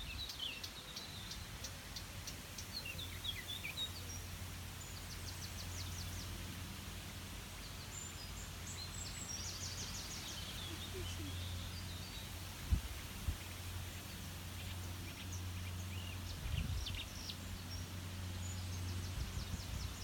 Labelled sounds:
Marsh Warbler (Acrocephalus palustris)